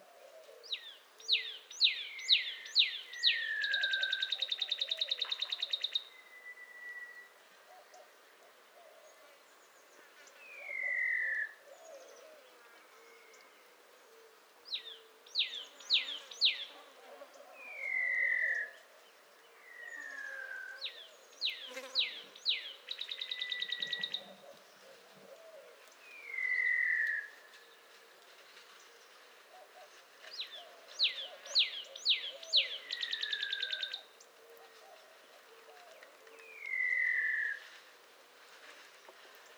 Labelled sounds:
Montezuma Quail (Cyrtonyx montezumae)
- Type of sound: duet